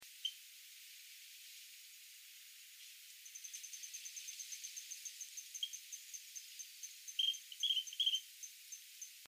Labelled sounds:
Hangnest Tody-Tyrant (Hemitriccus nidipendulus)
- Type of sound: call, song
- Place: Araruama, Rio de Janeiro, Brazil
- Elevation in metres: 10
- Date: 2013-09-17 14:39